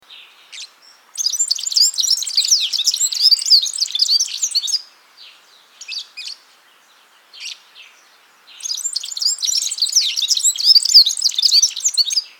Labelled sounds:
Cape Canary (Serinus canicollis)
- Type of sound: song
- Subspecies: thompsonae
- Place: Cape Saint Francis Resort area, Western District, Eastern Cape, South Africa
- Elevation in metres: 10
- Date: 2019-11-15 05:46